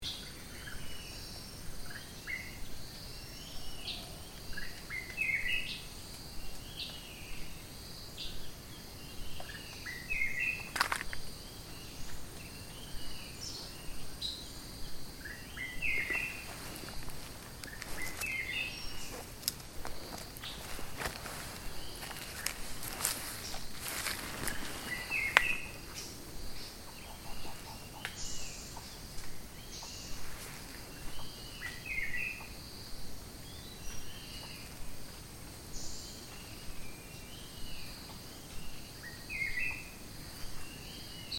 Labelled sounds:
Black-crested Bulbul (Rubigula flaviventris)
- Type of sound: song
- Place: Protection forest, forest interior, 6 point count, Laos university demostration forest, Vientiane Prefecture, Laos
- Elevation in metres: 240
- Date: 2018-11-09 07:00